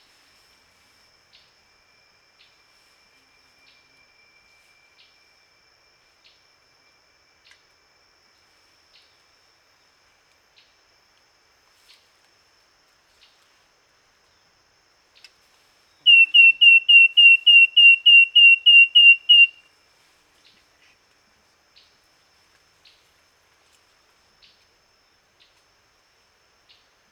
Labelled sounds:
Wing-banded Wren (Microcerculus bambla)
- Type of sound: song